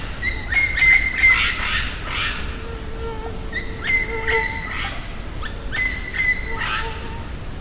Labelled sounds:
Red-tailed Amazon (Amazona brasiliensis)
- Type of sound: flight call
- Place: Paranaguá, Paraná, Brazil
- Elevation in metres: 10
- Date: 2022-03-24 08:34